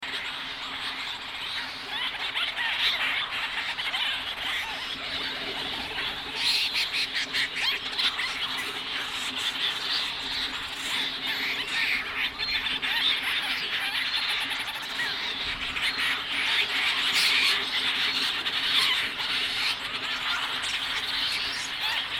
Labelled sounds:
Swinhoe's Storm Petrel (Hydrobates monorhis)
- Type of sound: call, song
- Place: Chilbal Island, Sinan-gun, Jeollanam-do, South Korea
- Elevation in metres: 20
- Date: 2022-07-29 22:00